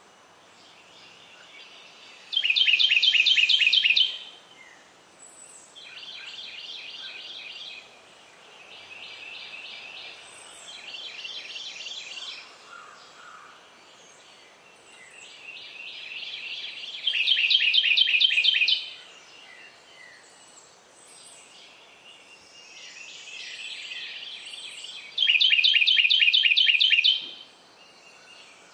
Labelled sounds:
Carolina Wren (Thryothorus ludovicianus)
- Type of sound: song
- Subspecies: ludovicianus
- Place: Skidaway Island, Chatham County, GA USA, United States
- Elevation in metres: 4
- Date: 2014-05-15 10:00
- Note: Common call heard each morning by this abundant species. Bird was not seen, low in shrubs. Recording was reduced in volume, high pass filter and noise reduction were also used